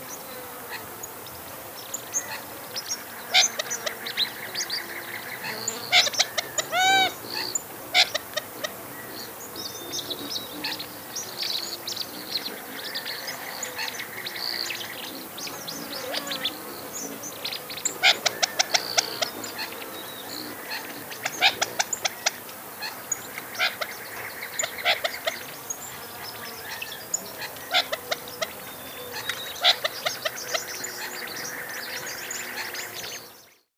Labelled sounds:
Gambel's Quail (Callipepla gambelii)
- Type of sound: call